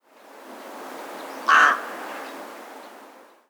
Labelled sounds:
Rook (Corvus frugilegus)
- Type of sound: call
- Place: Tychy Hetmańska (near Tychy), Tychy, śląskie, Poland
- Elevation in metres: 260
- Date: 2020-01-23 09:33
- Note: City park, high pass filter 250 Hz 48 dB, ZOOM H1n